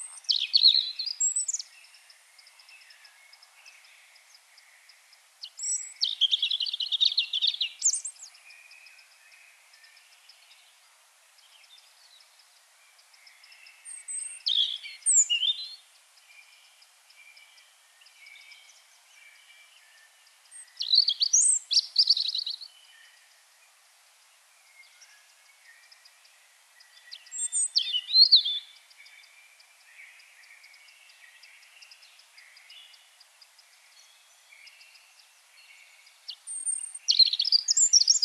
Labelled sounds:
European Robin (Erithacus rubecula)
- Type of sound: song